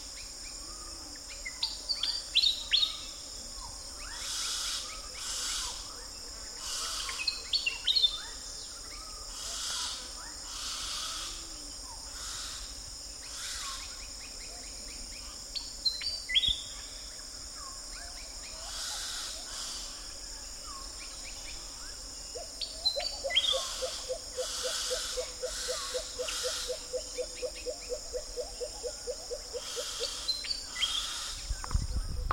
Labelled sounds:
Pheasant Coucal (Centropus phasianinus)
- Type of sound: song